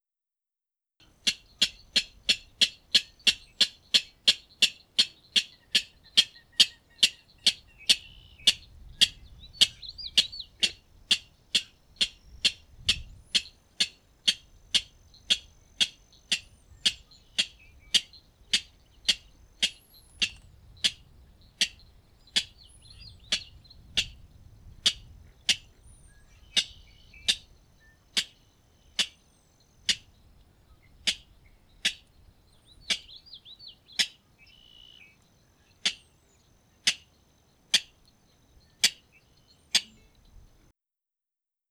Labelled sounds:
King Rail (Rallus elegans)
- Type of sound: call
- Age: adult
- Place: Mallory Swamp, Lafayette County, Florida, United States
- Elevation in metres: 20
- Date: 2024-04-09 10:00
- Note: Bird heard issuing constant "kek-kek-kek" call within a few feet of the road while driving slowly. Bird continued calling while I stopped, got out, prepared gear, and began recording. I recorded only a small part of its long and repetitive calling. Pace slowed as near end of this clip, and then picked up again as at the beginning. All in all, it went on for many minutes. Clip normalized and noise reduction applied in Audacity